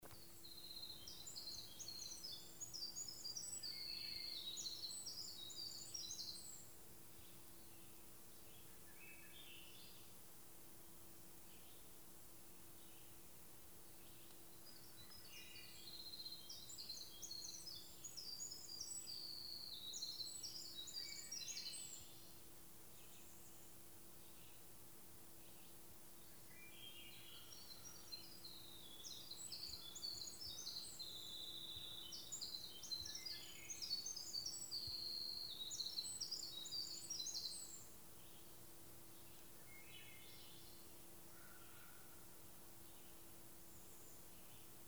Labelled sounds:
Winter Wren (Troglodytes hiemalis)
- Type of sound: song
- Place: Hotel Gite du Mont, PN Gaspésie, Quebec, Canada
- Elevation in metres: 600
- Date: 2006-06-29 06:25
- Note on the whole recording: Natural song, bird unseen. Between ground and 4m up in open understory spruce-fir forest with open glade with maples